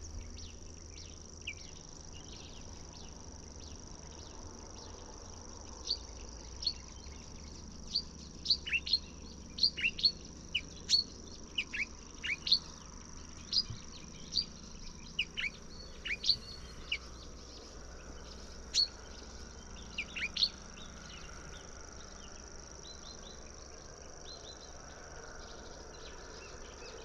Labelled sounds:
Marsh Warbler (Acrocephalus palustris)